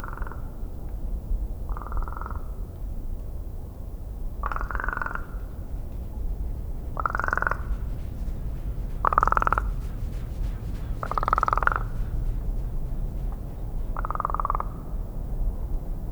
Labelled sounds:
Northern Raven (Corvus corax)
- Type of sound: call
- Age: adult
- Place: Stony Man Overlook, SNP, Page County, Virginia, United States
- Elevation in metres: 950
- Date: 2024-01-23 14:54